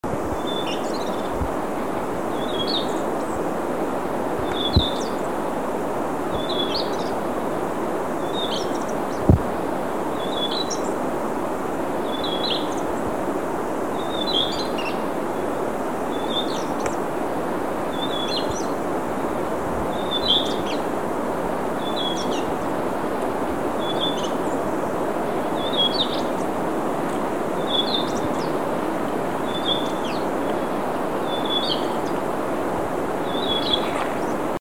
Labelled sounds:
Glossy-black Thrush (Turdus serranus)
- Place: Rio Blanco, Majaz Mine, Piura, Peru
- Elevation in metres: 2700
- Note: score for whole, rather than single phrases